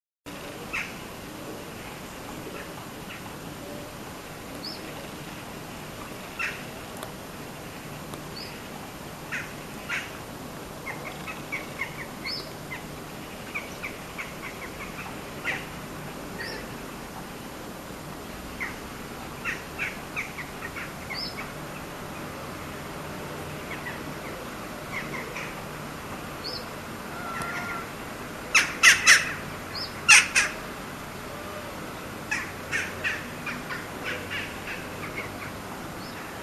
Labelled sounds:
Common Chiffchaff (Phylloscopus collybita)
- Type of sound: call
- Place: Pınarhisar, Pınarhisar, Kırklareli, Turkey
- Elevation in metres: 180
- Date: 2018-10-26 15:00
- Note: Common Chiffchaff briefly seen in the foliage. Not sure of the sub-species